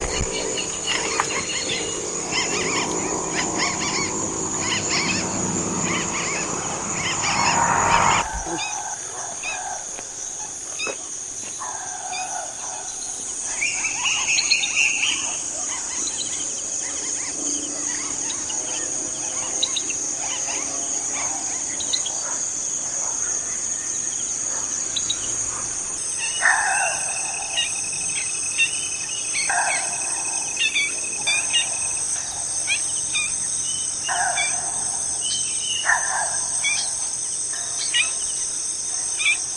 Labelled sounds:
White-browed Crake (Poliolimnas cinereus)
- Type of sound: call
- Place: Lolayan, Bolaang Mongondow, North Sulawesi, Indonesia
- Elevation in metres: 300
- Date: 2014-09-14 16:30